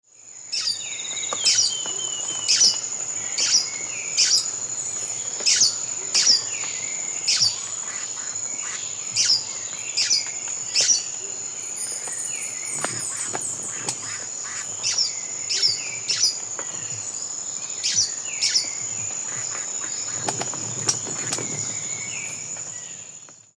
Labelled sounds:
White-whiskered Hermit (Phaethornis yaruqui)
- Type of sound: call, song, calls, wing noise
- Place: Esmeraldas: San Miguel, Río Cayapas, Ecuador
- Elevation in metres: 70